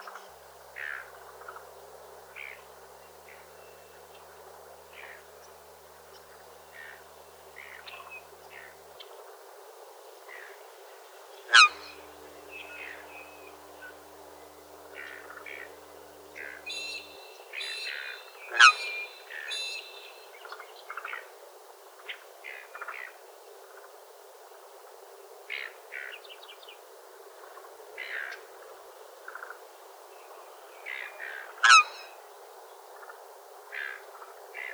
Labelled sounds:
Black Swan (Cygnus atratus)
- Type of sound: call